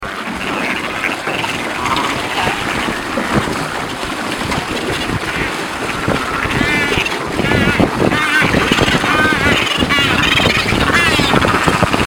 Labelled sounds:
Antipodean Albatross (Diomedea antipodensis)
- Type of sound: call
- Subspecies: gibsoni
- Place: Kaikoura, Kaikoura District, Canterbury, New Zealand
- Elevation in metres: -10
- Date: 2011-08-20 09:00
- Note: A group of birds on the water squabbling over food